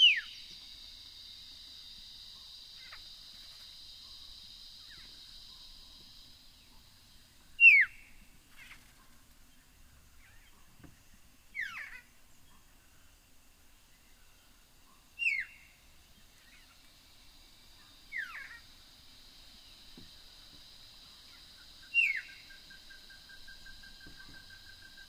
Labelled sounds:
Chestnut-winged Starling (Onychognathus fulgidus)
- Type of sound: call